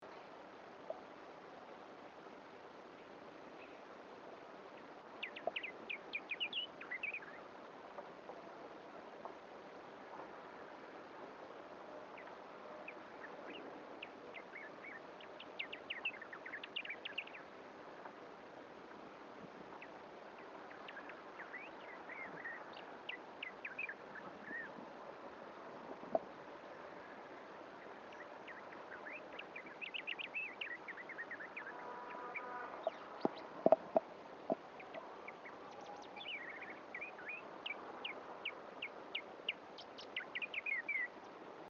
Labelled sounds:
Moustached Grass Warbler (Melocichla mentalis)
- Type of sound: song
- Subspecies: amauroura
- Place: Nairobi National Park (near Nairobi), Nairobi, Kenya
- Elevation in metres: 1600
- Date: 2015-07-19 16:00
- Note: Short call recorded and played-back, then this song recorded